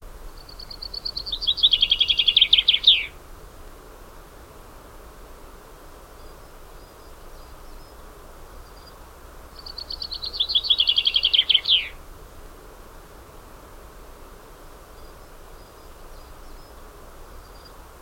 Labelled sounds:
Common Chaffinch (Fringilla coelebs)
- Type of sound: song
- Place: Corte, Corsica, France
- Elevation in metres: 550
- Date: 2011-04-02 07:00